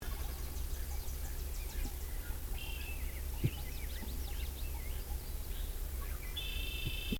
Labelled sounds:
Red-winged Blackbird (Agelaius phoeniceus)
- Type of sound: call
- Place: Wood Buffalo (near Fort McMurray), Division No. 16, Alberta, Canada
- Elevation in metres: 260
- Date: 2015-06-01 22:00
- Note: at second 2, familiar call note